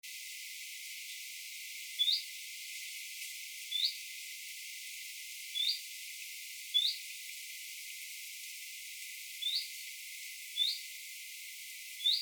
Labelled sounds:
Common Chiffchaff (Phylloscopus collybita)
- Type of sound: call
- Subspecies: abietinus
- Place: Cheboksary, gorod Cheboksary, Chuvash Republic, Russian Federation
- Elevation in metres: 140
- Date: 2014-08-01 15:30